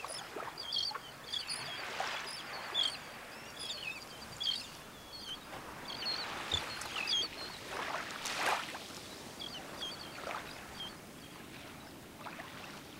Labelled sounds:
Lesser Crested Tern (Thalasseus bengalensis)